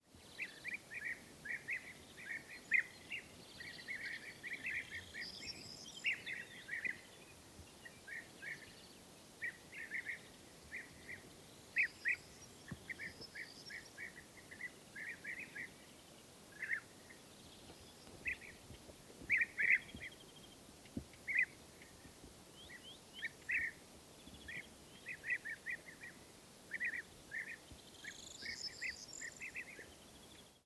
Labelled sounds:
European Bee-eater (Merops apiaster)
- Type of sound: flight call
- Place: Villareal de san Carlos, Parque Nacional de Monfragüe, Extramadura, Spain
- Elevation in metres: 300
- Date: 2022-03-31 16:00
- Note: 11 migrating birds